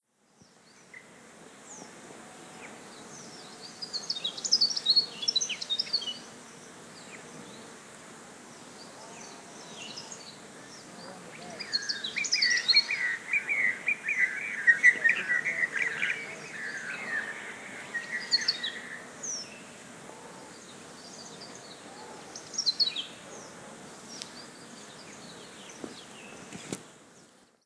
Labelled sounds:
Chestnut-rumped Thornbill (Acanthiza uropygialis)
- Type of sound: song
- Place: Stackpoole Nature Reserve, Goolgowi, New South Wales, Australia
- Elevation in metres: 140
- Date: 2014-09-29 08:30